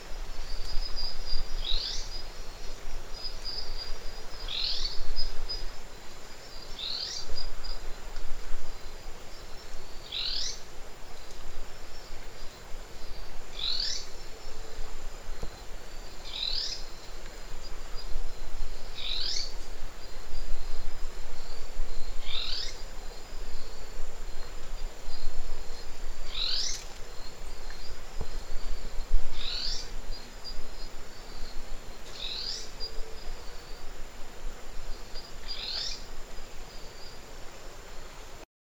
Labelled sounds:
Happy Wren (Pheugopedius felix)
- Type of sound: call